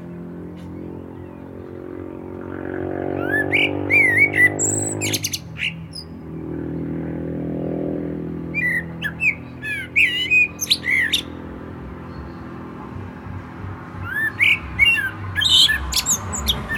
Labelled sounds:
Common Blackbird (Turdus merula)
- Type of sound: song